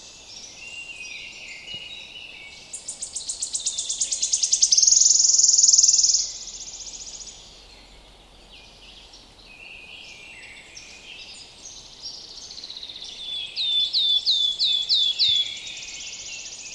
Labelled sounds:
Wood Warbler (Phylloscopus sibilatrix)
- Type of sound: song